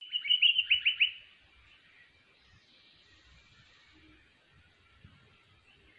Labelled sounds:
African Paradise Flycatcher (Terpsiphone viridis)
- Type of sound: song
- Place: Loitokitok forest near the outward bound school, Kenya
- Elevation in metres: 1800
- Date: 2021-03-07 9:08